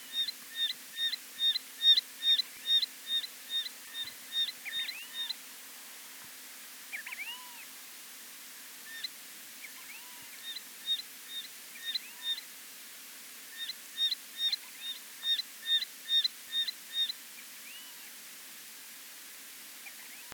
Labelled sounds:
Karoo Eremomela (Eremomela gregalis)
- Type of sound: call